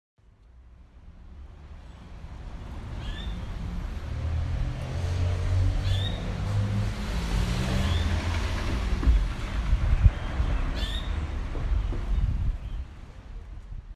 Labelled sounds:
Austral Thrush (Turdus falcklandii)
- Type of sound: alarm call
- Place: Viña del Mar, Valparaiso, Región de Valparaíso, Chile
- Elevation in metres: 30
- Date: 2020-11-16 18:00
- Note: Zorzal que se comunicaba con otro mientras había posado un Tiuque sobre postes de luz. Cambia de voz de alerta muy aguda a este grito. El zorzal pasó desde los cables de electricidad hacia acera, luego a jardín de un edificio y comienza gritos posado en muro